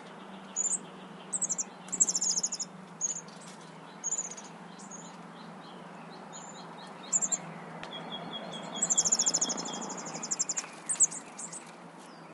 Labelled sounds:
American Bushtit (Psaltriparus minimus)
- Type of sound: call